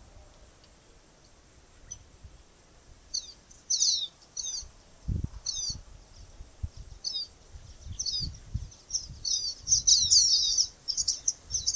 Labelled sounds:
Black-rumped Waxbill (Estrilda troglodytes)